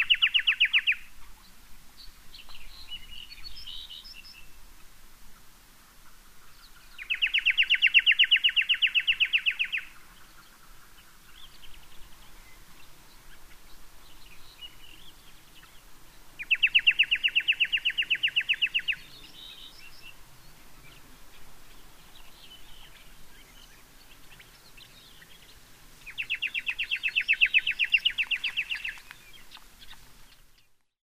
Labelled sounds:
Eastern Rock Nuthatch (Sitta tephronota)
- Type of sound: song